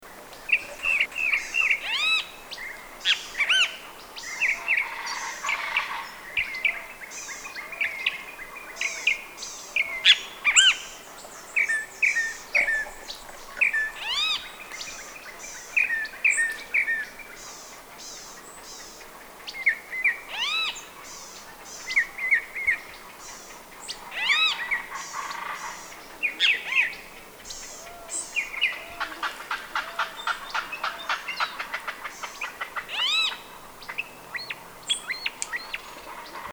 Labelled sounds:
Tropical Mockingbird (Mimus gilvus)
- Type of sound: call, song
- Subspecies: gracilis
- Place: Oaxaca: West of Tehuantepec (north of rd), Mexico
- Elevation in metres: 100
- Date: 2015-03-24 08:23